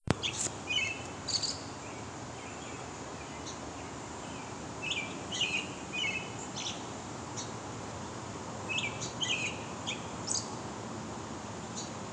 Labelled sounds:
American Robin (Turdus migratorius)
- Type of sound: dawn song, song
- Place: Millbury, Worcester, Massachusetts, United States
- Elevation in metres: 120
- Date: 2013-06-13 06:10
- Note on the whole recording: Local cemetery calling from high in a tree. Clear skies and temps in the mid 50's